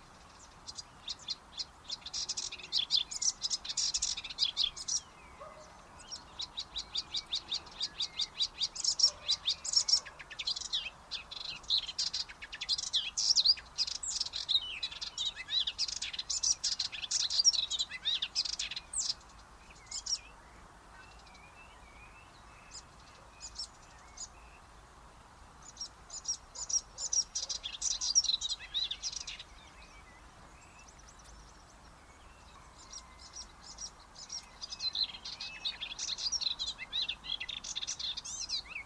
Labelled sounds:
Melodious Warbler (Hippolais polyglotta)
- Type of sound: song